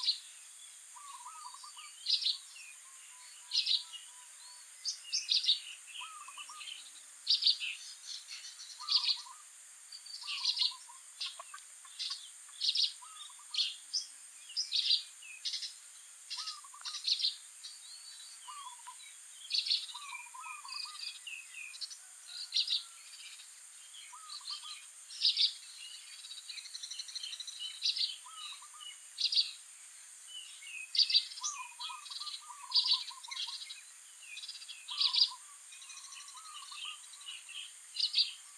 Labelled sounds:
Plain-backed Sparrow (Passer flaveolus)
- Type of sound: call